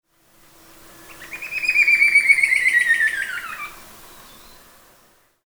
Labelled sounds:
Amazonian Barred Woodcreeper (Dendrocolaptes certhia)
- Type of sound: canto
- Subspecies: concolor
- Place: Campinaranas de Abunã, Brazil
- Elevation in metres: 100
- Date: 2018-07-27 07:50